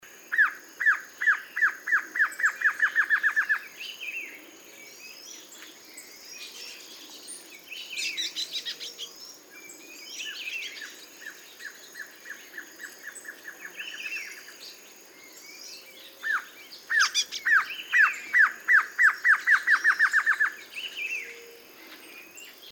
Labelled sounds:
Glossy Antshrike (Sakesphorus luctuosus)
- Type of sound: song
- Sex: female, male
- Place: Serra dos Carajás. Rio Itacaiúnas, Brazil
- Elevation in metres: 200
- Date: 2005-10-28 14:07
- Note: male in foreground, female in background